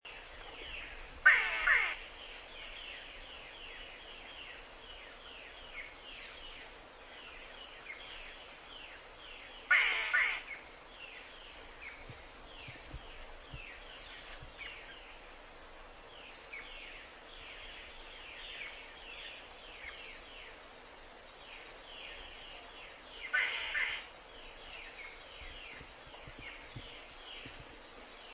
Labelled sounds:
Solitary Cacique (Cacicus solitarius)
- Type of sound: call
- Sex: female, male
- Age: adult
- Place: Camp Site Sepriato2, Cusco, coordinates-11.49, -72.47, Peru
- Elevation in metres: 400
- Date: 2007-07-19 07:30
- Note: Three calls of a pair of caciques. They were nesting in dense low vegetation including bamboo, 2 m above ground